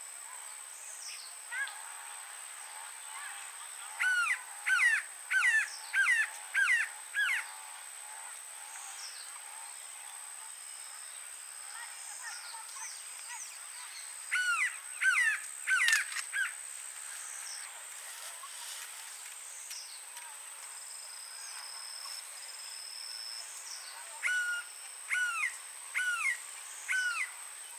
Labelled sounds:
Black-crested Antshrike (Sakesphorus canadensis)
- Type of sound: call